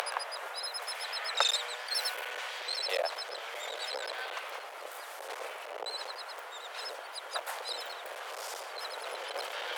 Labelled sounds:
Royal Tern (Thalasseus maximus)
- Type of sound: begging call
- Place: Point Pleasant Beach, Ocean County, New Jersey, United States
- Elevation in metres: 0
- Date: 2021-11-04 10:00